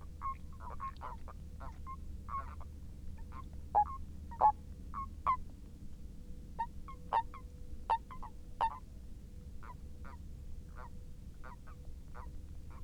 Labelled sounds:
Common Toad (Bufo bufo)
- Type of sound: advertisement call